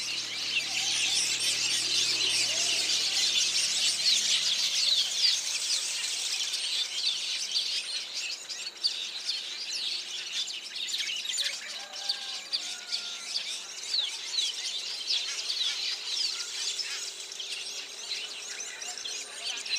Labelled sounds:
Vieillot's Black Weaver (Ploceus nigerrimus)